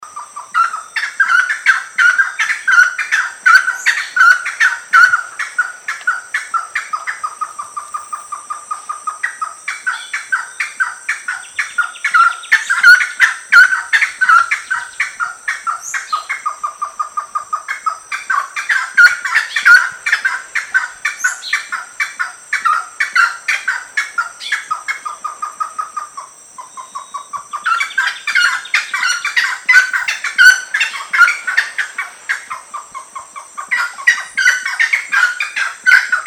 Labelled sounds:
Brown Wood Rail (Aramides wolfi)
- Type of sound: song
- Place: Utria NP, Mitú, Colombia
- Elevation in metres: 10
- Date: 2014-03-07